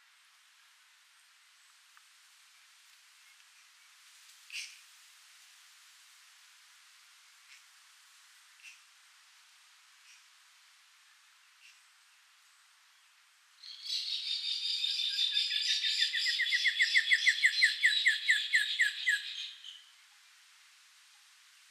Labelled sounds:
Buff-throated Woodcreeper (Xiphorhynchus guttatus)